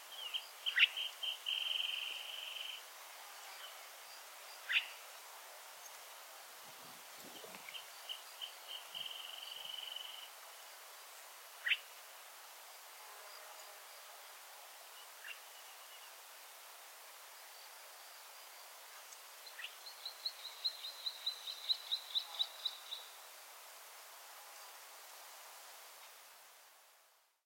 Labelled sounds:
California Thrasher (Toxostoma redivivum)
- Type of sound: call